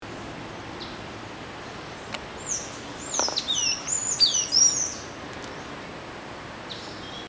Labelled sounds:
Palm Tanager (Thraupis palmarum)
- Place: Serra Laurentino - Laurentino - Santa Catarina, Brazil
- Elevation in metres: 550
- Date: 2008-10-11 11:50